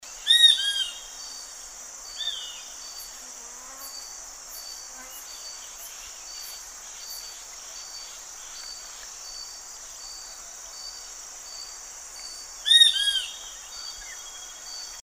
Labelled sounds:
Crimson-winged Woodpecker (Picus puniceus)
- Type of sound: call
- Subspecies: observandus
- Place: Danum Valley Field Centre, Danum Valley, Sabah, Borneo, Malaysia
- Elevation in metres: 160
- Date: 2008-06-24